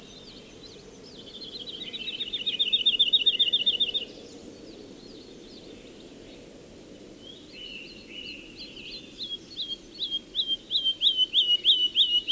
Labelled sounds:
Woodlark (Lullula arborea)
- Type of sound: song
- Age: adult
- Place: Grenchen, Lebern, Solothurn, Switzerland
- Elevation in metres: 1400
- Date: 2020-05-28 06:00